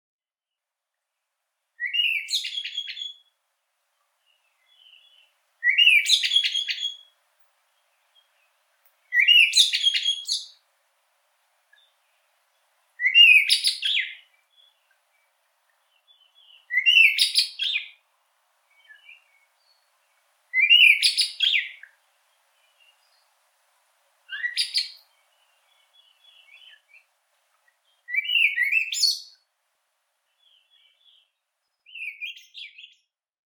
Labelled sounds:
Karoo Thrush (Turdus smithi)
- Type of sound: Fowl, dawn song
- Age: adult
- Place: City of Matlosana (near Klerksdorp), Southern DC, North West, South Africa
- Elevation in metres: 1300
- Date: 2021-10-26 03:30
- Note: Very early morning song. Suburban garden. Wind noise reduced. Some external clicks cut